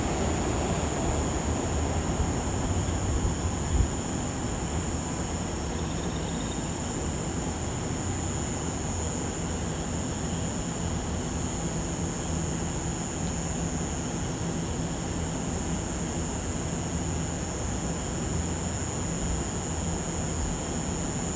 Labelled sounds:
Puerto Rican Red-eyed Frog (Eleutherodactylus antillensis)